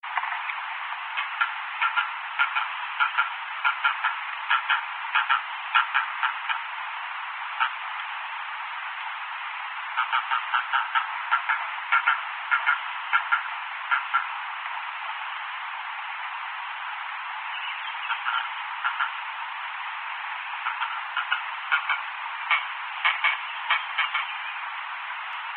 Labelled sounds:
Grey Heron (Ardea cinerea)
- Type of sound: call
- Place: Viellenave-d'Arthez, Pyrénées-Atlantiques, Aquitaine, France
- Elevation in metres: 150
- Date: 2012-08-03 10:30
- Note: Bird perched at the top of an oak